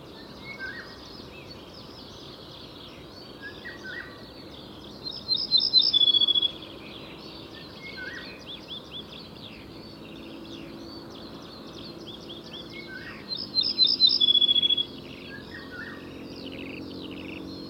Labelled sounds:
Ortolan Bunting (Emberiza hortulana)
- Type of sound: song